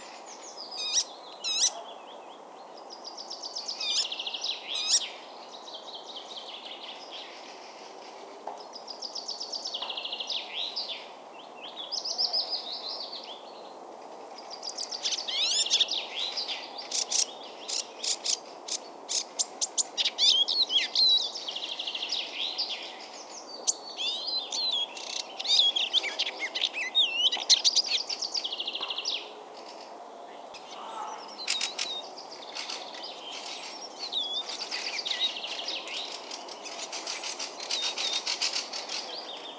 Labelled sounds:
Icterine Warbler (Hippolais icterina)
- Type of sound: song
- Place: Umeå stad, Västerbottens län, Sweden
- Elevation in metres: 10
- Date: 2018-05-17 15:30